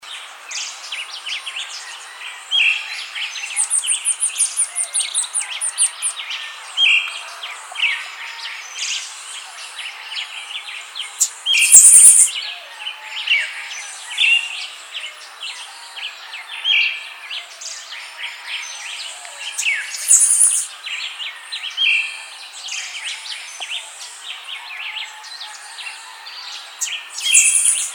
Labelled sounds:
Black-faced Grassquit (Melanospiza bicolor)
- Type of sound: call, song
- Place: Hacienda Juanita's, W of Maricao, Puerto Rico
- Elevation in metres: 500
- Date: 2009-04-01 6:40
- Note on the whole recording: First calls, then natural song from a male sitting in a pile of dead branches in sun coffee plantation